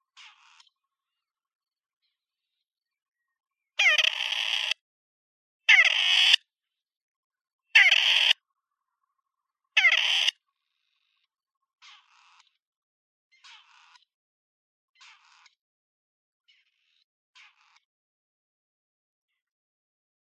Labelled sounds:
Grey Partridge (Perdix perdix)